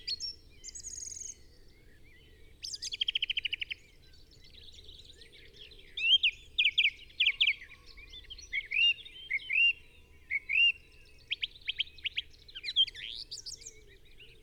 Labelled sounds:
Song Thrush (Turdus philomelos)
- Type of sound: song